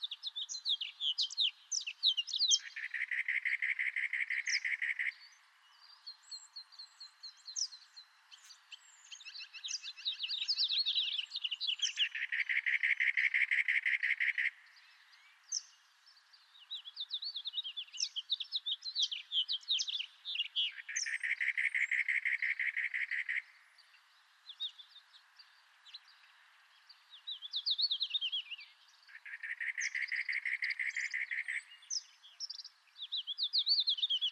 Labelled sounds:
Mangrove Warbler (Setophaga petechia)